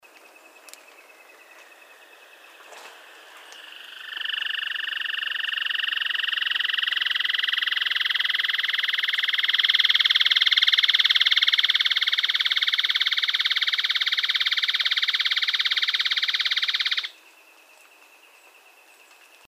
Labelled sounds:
Trilling Tapaculo (Scytalopus parvirostris)
- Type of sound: song
- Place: Peru Paty Trail, Huanuco, Peru
- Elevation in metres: 2400
- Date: 2009-12-09 08:00